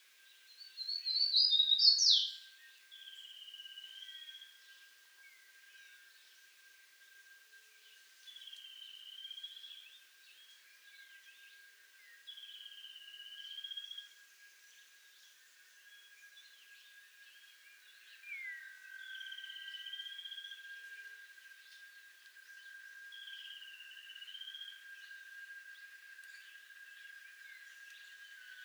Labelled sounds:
Fan-tailed Warbler (Basileuterus lachrymosus)